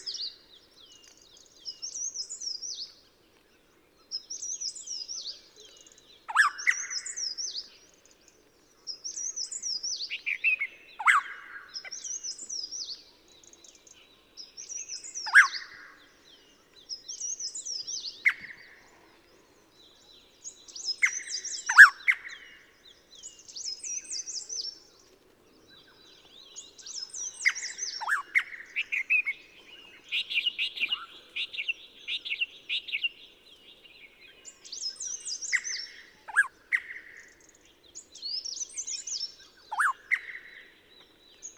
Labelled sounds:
Rusty-cheeked Scimitar Babbler (Erythrogenys erythrogenys)
- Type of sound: song